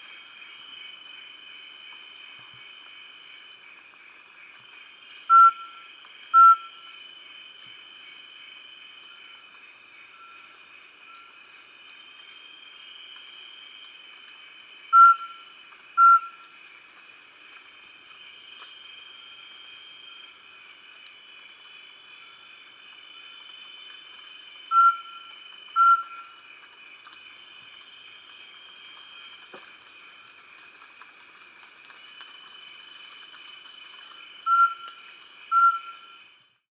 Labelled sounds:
Mountain Scops Owl (Otus spilocephalus)
- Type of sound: song